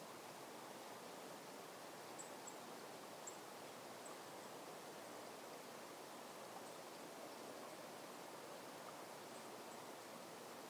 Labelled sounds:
Marsh Tit (Poecile palustris)
- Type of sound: call